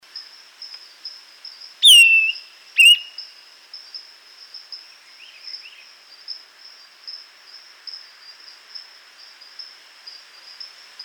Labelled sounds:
Greenish Schiffornis (Schiffornis virescens)
- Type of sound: Song
- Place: Brazil Parque do Zizo, Sao Paulo state, Brazil
- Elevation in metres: 650
- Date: 2006-11-07 15:19